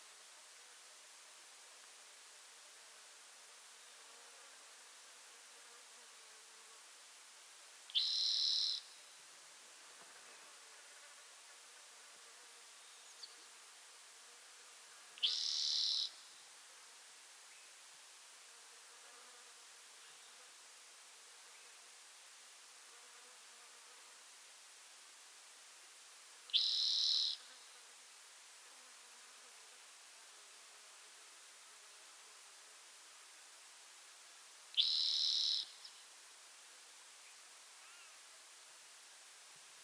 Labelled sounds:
Spotted Towhee (Pipilo maculatus)
- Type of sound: song